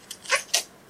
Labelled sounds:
Hooded Crow (Corvus cornix)
- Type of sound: subsong, surprise sound
- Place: Berlin-Kreuzberg, Germany
- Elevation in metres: 40
- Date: 2022-08-17 08:24